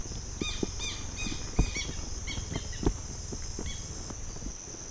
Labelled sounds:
Southern Lapwing (Vanellus chilensis)
- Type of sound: call
- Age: adult
- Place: Estreito, Maranhão Fazenda Monte pio, Brazil
- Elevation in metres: 240
- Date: 2023-07-08 16:39
- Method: in the hand